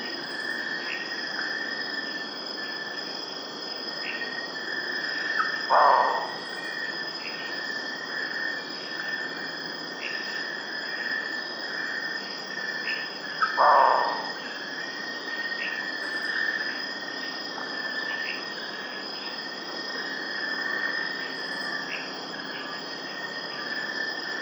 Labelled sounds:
Philippine Frogmouth (Batrachostomus septimus)
- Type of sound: call